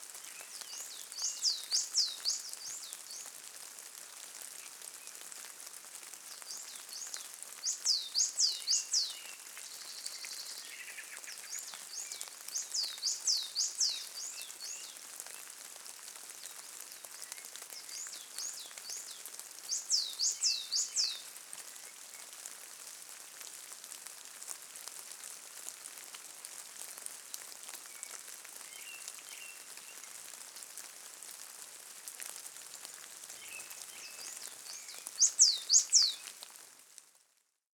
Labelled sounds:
Coal Tit (Periparus ater)
- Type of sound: song